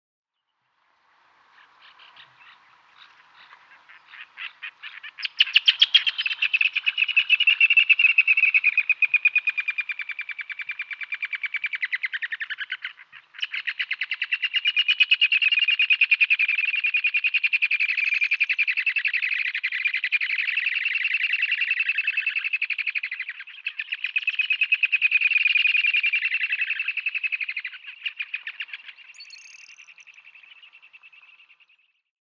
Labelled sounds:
White-throated Cacholote (Pseudoseisura gutturalis)
- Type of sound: song
- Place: North of Cafayate, Salta, Argentina
- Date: 2013-10-14 06:00